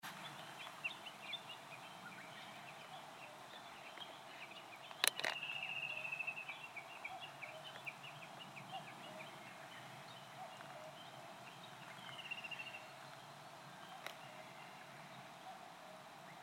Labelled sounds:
Japanese Bush Warbler (Horornis diphone)
- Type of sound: call, song
- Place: Mt Hachimantai, Iwate Prefecture, Japan
- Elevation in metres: 1600
- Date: 2014-06-30 03:00
- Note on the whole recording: This is Cettia diphone, with recording at the middle of crescendo of tiktikatiktika and followed by the usual phrase of whistle and gobi ju